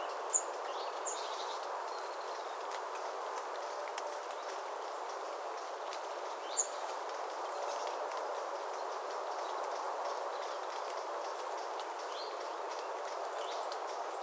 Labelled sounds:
Great Tit (Parus major)
- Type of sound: call